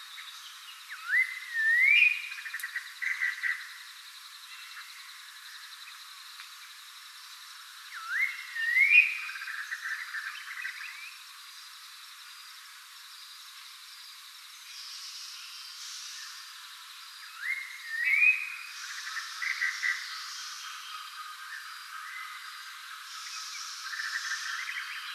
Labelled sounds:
Tanzanian Illadopsis (Illadopsis distans)
- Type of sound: song